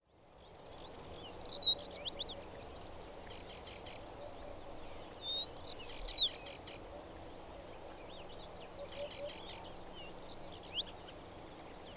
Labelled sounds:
Spectacled Warbler (Curruca conspicillata)
- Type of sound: song
- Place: Los Arribes (near Saucelle), Salamanca, Castile and León, Spain
- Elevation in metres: 650
- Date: 2023-03-28 09:30